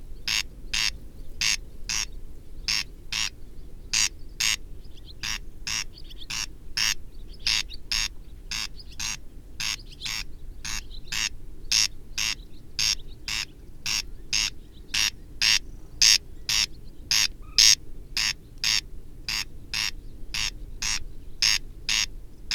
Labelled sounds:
Corn Crake (Crex crex)
- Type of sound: song